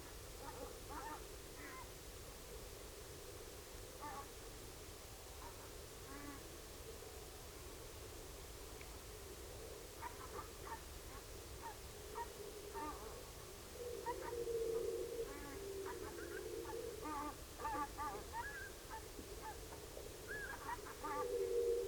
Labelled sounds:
Pink-footed Goose (Anser brachyrhynchus)
- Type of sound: nocturnal flight call